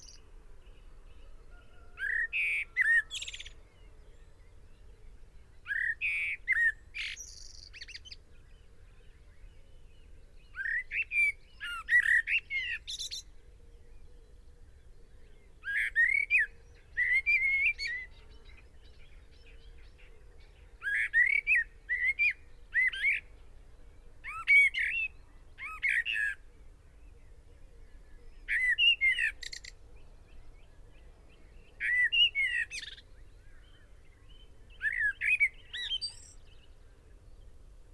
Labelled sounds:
Common Blackbird (Turdus merula)
- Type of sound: song